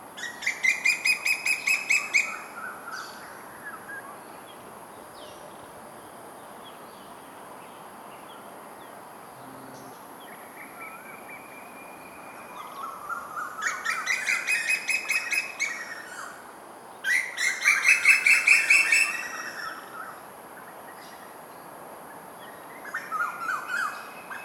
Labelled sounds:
Asian Koel (Eudynamys scolopaceus)